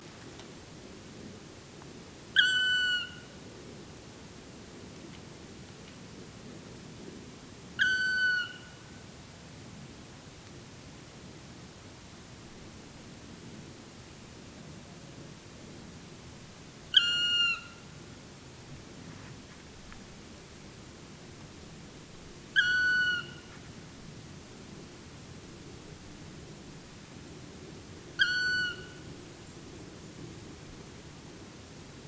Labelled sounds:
Black Woodpecker (Dryocopus martius)
- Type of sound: call
- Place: Chartreuse mountains, France
- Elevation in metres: 1500
- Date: 2011-11-02 08:30